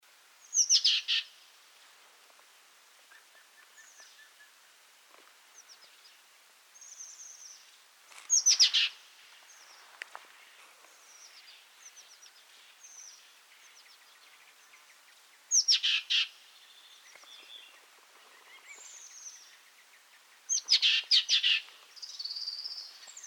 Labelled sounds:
Oak Titmouse (Baeolophus inornatus)
- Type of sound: call
- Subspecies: inornatus
- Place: Chimney Creek, Tulare, California, United States
- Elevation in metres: 1700
- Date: 2000-07-07 08:00
- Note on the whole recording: kernensis of Grinnell & Miller, see Cicero 1996